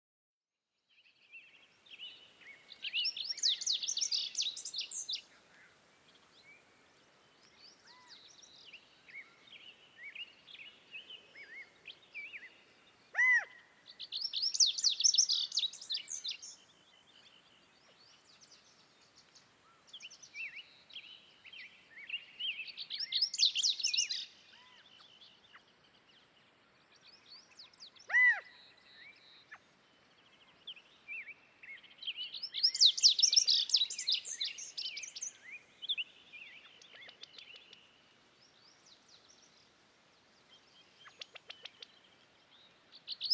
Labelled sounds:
Lazuli Bunting (Passerina amoena)
- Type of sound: song
- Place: Columbia National Wildlife Refuge, United States
- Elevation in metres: 300
- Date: 2016-06-10 00:00